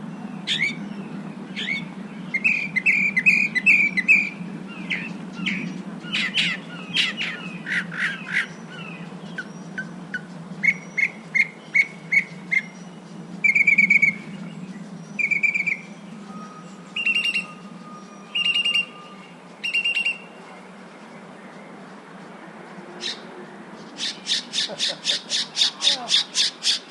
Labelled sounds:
Northern Mockingbird (Mimus polyglottos)
- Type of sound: song